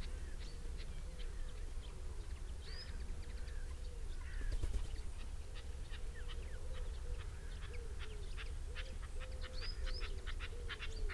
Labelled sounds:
Red-legged Partridge (Alectoris rufa)
- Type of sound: call